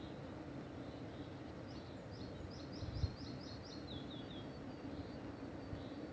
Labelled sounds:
Red-breasted Flycatcher (Ficedula parva)
- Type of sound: song
- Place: Noordwijk, Noordwijk, South Holland, Netherlands
- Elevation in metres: 10
- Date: 2023-05-14 07:30
- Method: in the hand